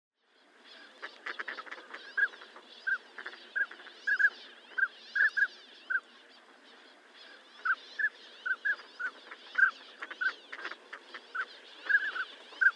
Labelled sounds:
Northern Pintail (Anas acuta)
- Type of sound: call
- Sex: female, male
- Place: Black Point Wildlife Drive, Merritt Island NWR, Florida, United States
- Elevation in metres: 0
- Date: 2013-12-17 09:28
- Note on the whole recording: loud and also fainter high-pitched calls are the males two dozen birds in tight flock with 80% males, marsh habitat